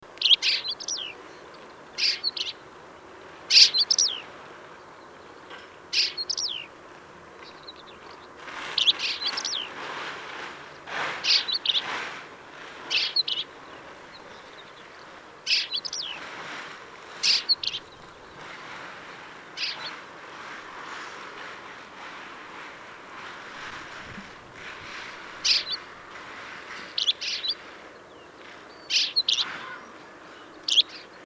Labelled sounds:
Northern Wheatear (Oenanthe oenanthe)
- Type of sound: song
- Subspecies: oenanthe
- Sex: male
- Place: Ozorków, Polska, Poland
- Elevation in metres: 150
- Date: 2010-04-04 11:00
- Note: single male to passing female with tale stretching display